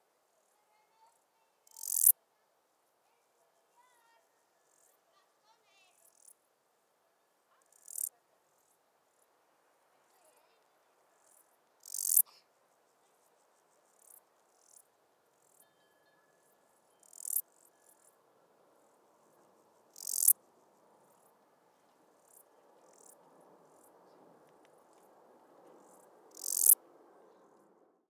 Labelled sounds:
Stal's Saddle Bush-cricket (Lluciapomaresius stalii)
- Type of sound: calling song